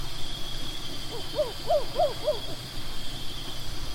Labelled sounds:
Mottled Owl (Strix virgata)
- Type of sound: song
- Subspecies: borelliana
- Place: Caiçara, Piraí, Rio de Janeiro, Brazil
- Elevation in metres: 440
- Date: 2019-06-15 20:15